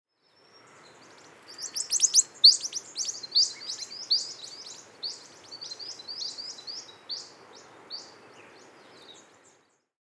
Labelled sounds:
Eastern Spinebill (Acanthorhynchus tenuirostris)
- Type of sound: song
- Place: Ansons Bay, Break O'Day Council, Tasmania, Australia
- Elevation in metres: 10
- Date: 2020-11-22 08:00